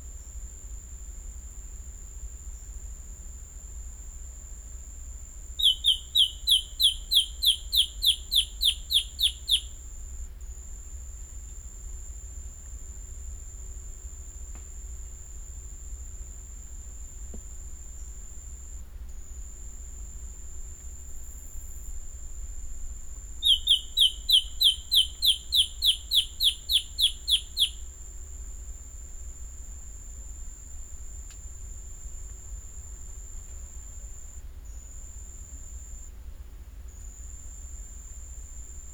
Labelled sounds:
Bare-crowned Antbird (Gymnocichla nudiceps)
- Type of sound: song